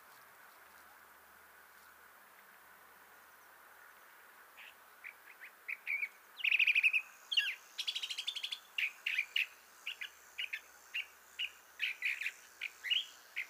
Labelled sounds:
California Thrasher (Toxostoma redivivum)
- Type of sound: song